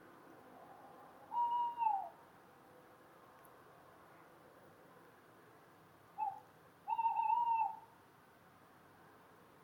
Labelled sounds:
Tawny Owl (Strix aluco)
- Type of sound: song
- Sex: male
- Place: Chérancé, Sarthe, Pays de la Loire, France
- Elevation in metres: 100
- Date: 2019-11-09 01:00